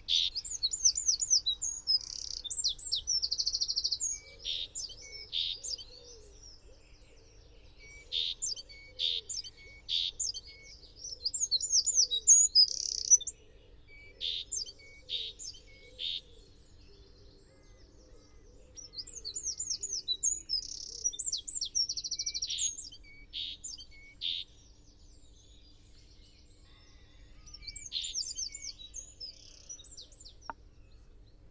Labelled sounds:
Great Tit (Parus major)
- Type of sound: call